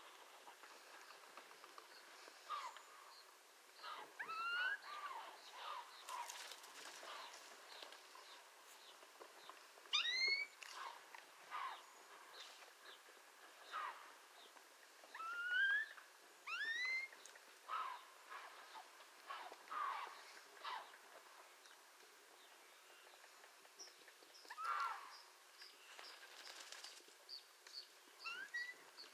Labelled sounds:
Eared Quetzal (Euptilotis neoxenus)
- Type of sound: call